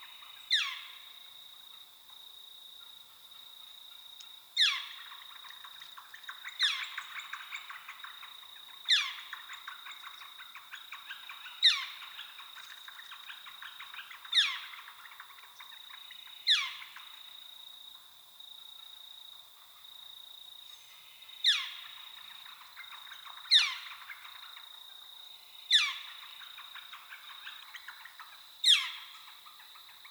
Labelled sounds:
Northern Flicker (Colaptes auratus)
- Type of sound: call